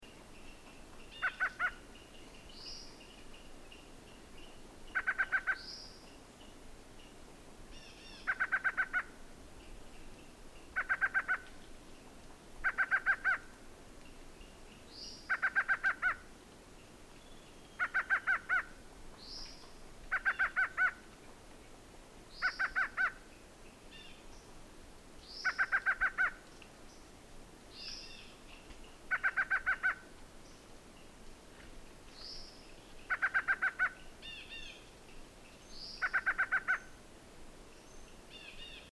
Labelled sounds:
Sooretama Slaty Antshrike (Thamnophilus ambiguus)
- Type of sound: subsong
- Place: Reserva Ecológica dos Petroleiros, Tinguá, Nova Iguaçu, RJ, Brazil
- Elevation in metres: 200
- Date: 2014-07-06 12:30